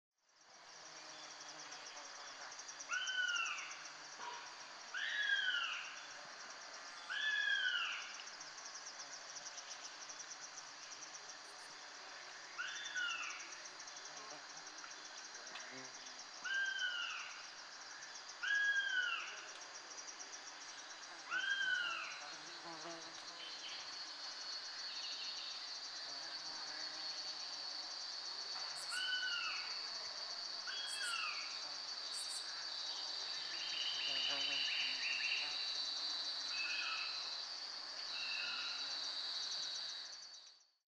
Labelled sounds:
Black Sparrowhawk (Accipiter melanoleucus)
- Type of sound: call
- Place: Nyachisala Forest, Kakoma, Mwinilunga, Northwestern Province, Zambia
- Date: 2019-09-17 18:15